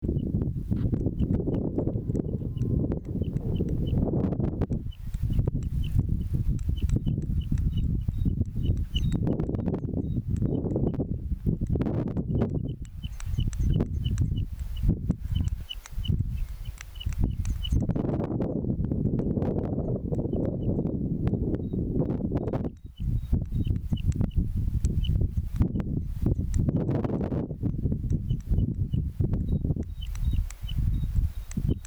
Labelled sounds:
Desert Cisticola (Cisticola aridulus)
- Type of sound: call
- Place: Spitzkop, Smithfield, Free State, South Africa
- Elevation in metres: 1400
- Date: 2018-03-21 08:00